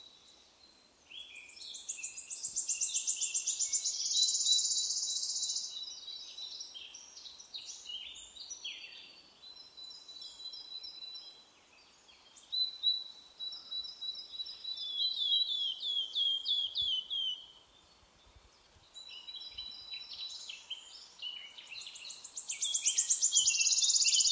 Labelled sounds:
Wood Warbler (Phylloscopus sibilatrix)
- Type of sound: song